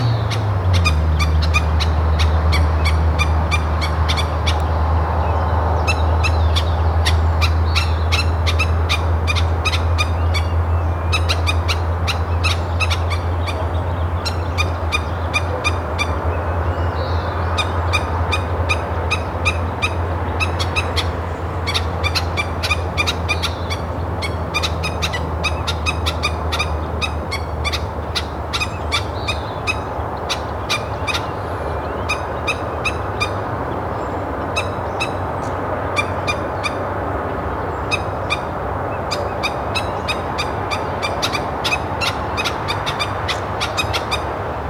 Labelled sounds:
Golden-fronted Woodpecker (Melanerpes aurifrons)
- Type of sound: call
- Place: Parque Estatal Cerro Punhuato, Mexico
- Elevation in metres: 2200
- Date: 2012-06-04 09:00